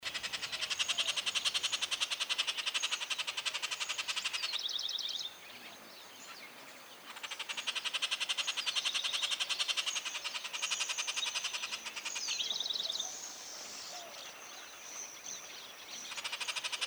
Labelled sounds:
Bullock's Oriole (Icterus bullockii)
- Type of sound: rattle
- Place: Portal, Arizona, United States
- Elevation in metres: 1400
- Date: 2013-05-03 05:45